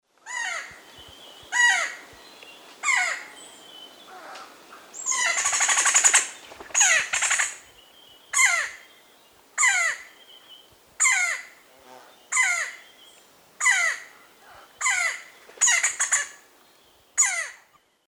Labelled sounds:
Powerful Woodpecker (Campephilus pollens)
- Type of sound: alarm call, call
- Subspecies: pollens
- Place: Napo: 'Cabañas San Isidro', 1-2 km SW Cosanga, Ecuador
- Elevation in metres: 2000